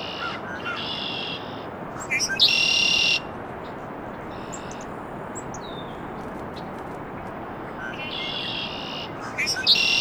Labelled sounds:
Red-winged Blackbird (Agelaius phoeniceus)